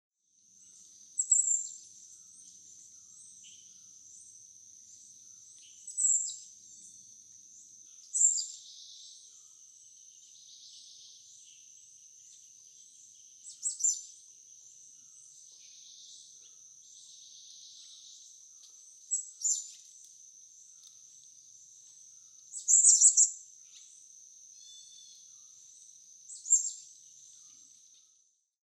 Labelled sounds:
Sri Lanka Hanging Parrot (Loriculus beryllinus)
- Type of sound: call
- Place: Kitulgala village area, Sri Lanka
- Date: 2016-03-21 8:00